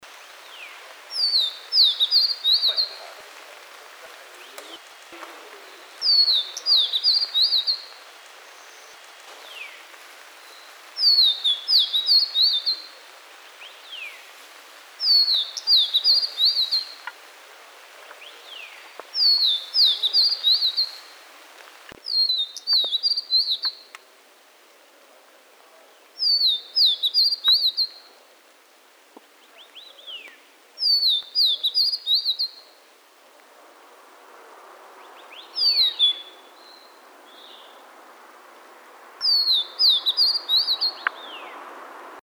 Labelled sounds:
Taiwan Vivid Niltava (Niltava vivida)
- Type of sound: song
- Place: Dasyeushan Forest Reserve (upper section), Taiwan
- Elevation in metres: 1500
- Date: 2014-05-30 12:55